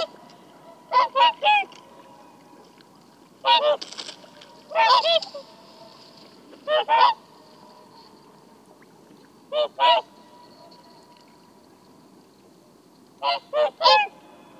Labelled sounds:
Whooper Swan (Cygnus cygnus)
- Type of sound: alarm call